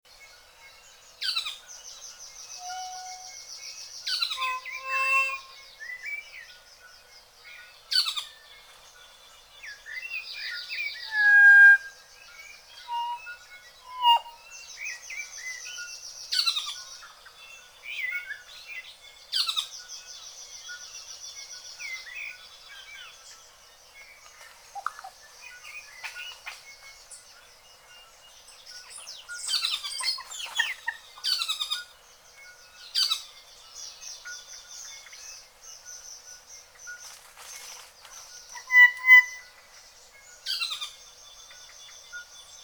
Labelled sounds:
North Island Kokako (Callaeas wilsoni)
- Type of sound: Song
- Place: Tiritiri Matangi Island, New Zealand
- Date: 2005-01-06